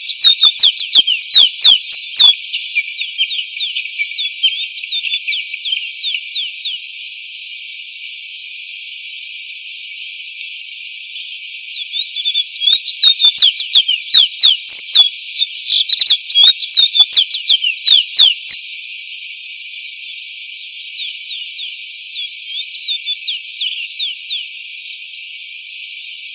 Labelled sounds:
Chestnut-bellied Seed Finch (Sporophila angolensis)
- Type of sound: song